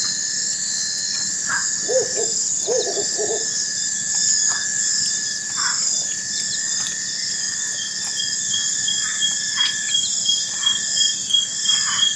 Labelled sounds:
African Wood Owl (Strix woodfordii)
- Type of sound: call
- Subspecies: woodfordii
- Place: Gorongosa, Sofala, Mozambique
- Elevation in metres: 130
- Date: 2014-12-15 21:40